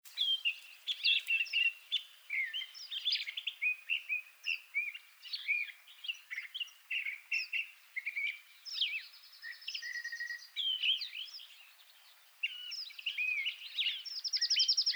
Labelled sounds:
Crissal Thrasher (Toxostoma crissale)
- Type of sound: song
- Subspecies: crissale
- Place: San Bernardino National Wildlife Refuge, Cochise County, Arizona, United States
- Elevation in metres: 1100
- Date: 2010-05-04 07:04
- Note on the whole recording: second recording of this individual